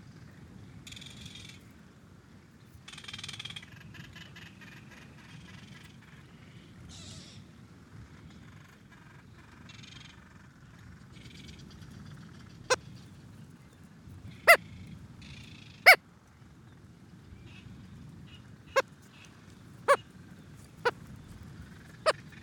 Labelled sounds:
Bridled Tern (Onychoprion anaethetus)
- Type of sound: call